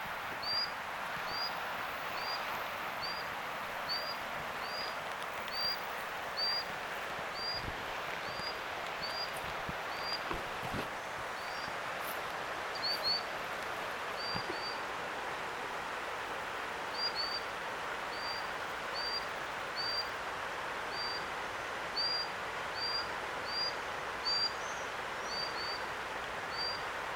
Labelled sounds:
Common Sandpiper (Actitis hypoleucos)
- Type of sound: call
- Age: adult
- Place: Arrondissement de Saint-Jean-de-Maurienne (near Val-Cenis), Savoie, Auvergne-Rhône-Alpes, France
- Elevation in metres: 1300
- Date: 2022-07-14 09:00